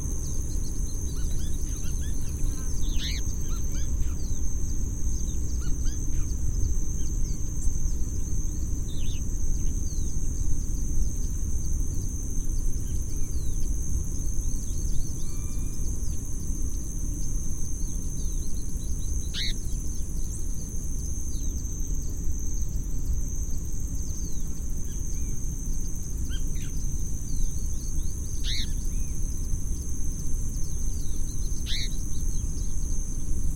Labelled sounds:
White-throated Flycatcher (Empidonax albigularis)
- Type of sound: call